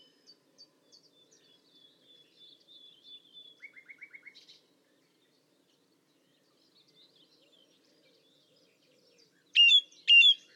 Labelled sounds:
Song Thrush (Turdus philomelos)
- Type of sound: song